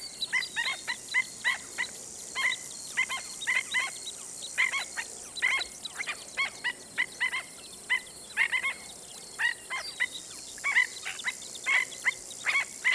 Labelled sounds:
Black-necked Stilt (Himantopus mexicanus)